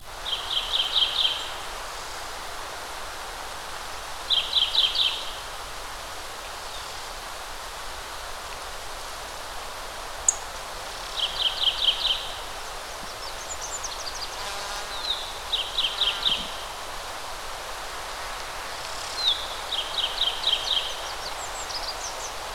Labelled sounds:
Olive Warbler (Peucedramus taeniatus)
- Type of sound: song
- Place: Cerro San Felipe (La Cumbre), Oaxaca 2600 -, Mexico
- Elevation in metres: 2800
- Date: 2001-03-11 12:00